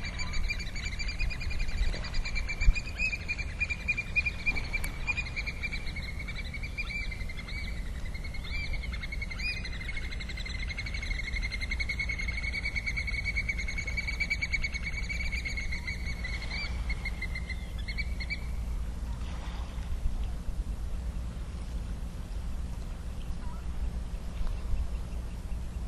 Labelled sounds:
Black Oystercatcher (Haematopus bachmani)
- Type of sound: call
- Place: Rocky Point Bird Observatory, Vancouver Island, BC, Canada
- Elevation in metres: 1
- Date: 2010-07-26 07:48